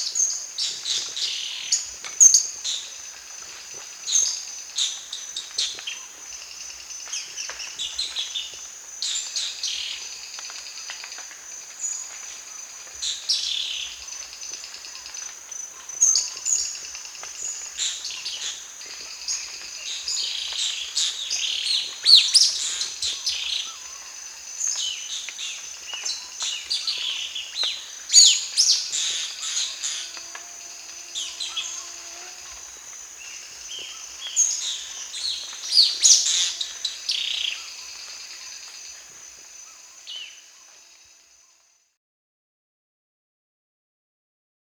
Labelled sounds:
Golden-headed Manakin (Ceratopipra erythrocephala)
- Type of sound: lekking